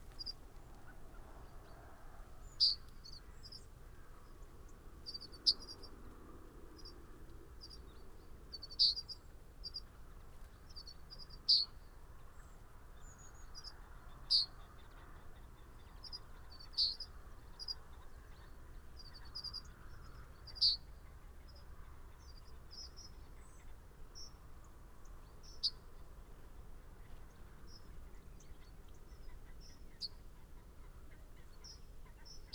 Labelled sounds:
Dunnock (Prunella modularis)
- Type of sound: call
- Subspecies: modularis
- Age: adult
- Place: Ryedale District, (near West Lutton), North Yorkshire, England, United Kingdom
- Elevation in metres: 100
- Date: 2020-10-27 08:00